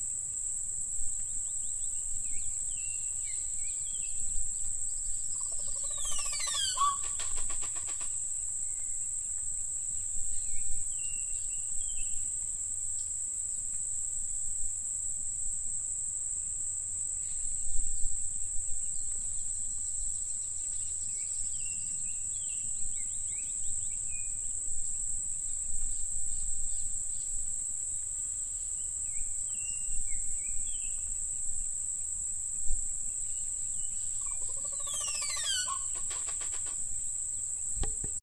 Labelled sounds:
Crested Oropendola (Psarocolius decumanus)
- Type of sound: song